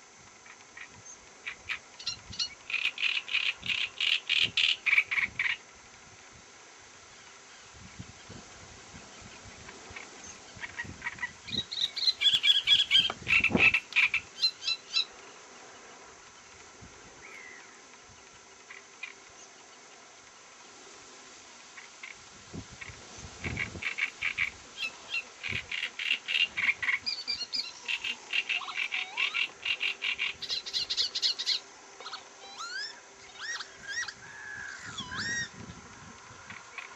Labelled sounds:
Great Reed Warbler (Acrocephalus arundinaceus)
- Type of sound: song